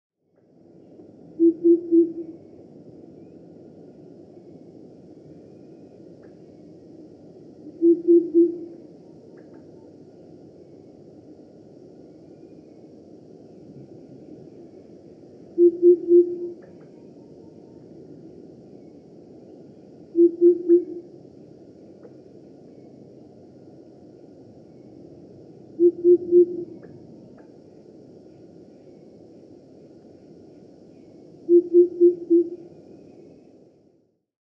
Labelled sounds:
Greater Coucal (Centropus sinensis)
- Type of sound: song
- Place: Tahan hide. Taman Negara, Pahang, Malaysia
- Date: 2014-05-29 17:30